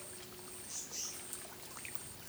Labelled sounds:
Black-naped Monarch (Hypothymis azurea)
- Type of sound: call
- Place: Song Phi Nong, Kaeng Krachan District, Phetchaburi, Thailand
- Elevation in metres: 110
- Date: 2023-11-24 07:31